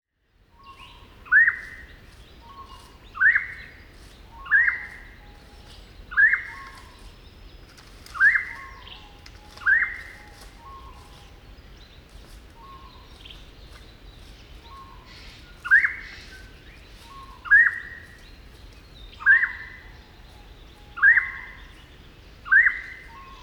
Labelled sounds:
Little Friarbird (Philemon citreogularis)
- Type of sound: call
- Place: Duck Creek, Bogan Shire Council, New South Wales, Australia
- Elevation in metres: 160
- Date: 2020-08-31 08:30